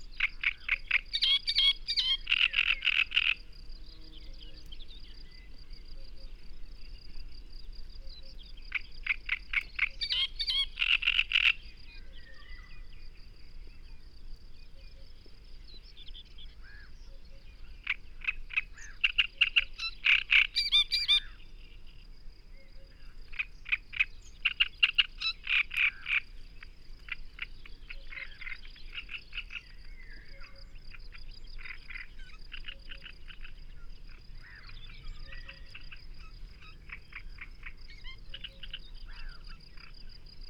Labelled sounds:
Great Reed Warbler (Acrocephalus arundinaceus)
- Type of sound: song